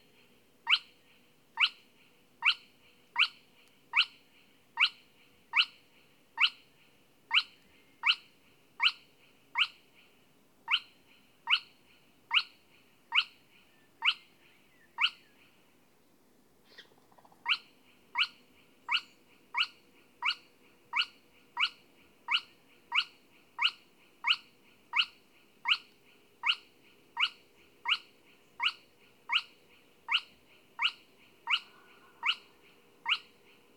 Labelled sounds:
Spotted Crake (Porzana porzana)
- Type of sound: song
- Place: Holmsjöarna, Borlänge, Sweden
- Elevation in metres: 110
- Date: 2014-07-10 02:36
- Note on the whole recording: Song from a bird in the grass close to the shore of a pond beside a field. Warm summer night. Recorded in very short distance, a few meters, but I never succeeded to catch sight of it. I first heard it in 1,5 km distance, then recorded so close!